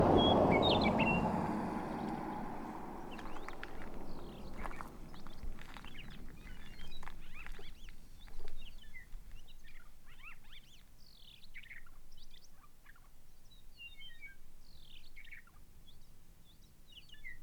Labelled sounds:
Western Meadowlark (Sturnella neglecta)
- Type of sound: song, whisper song
- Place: Kneeland, Humboldt County, California, United States
- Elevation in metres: 850
- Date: 2016-02-16 16:42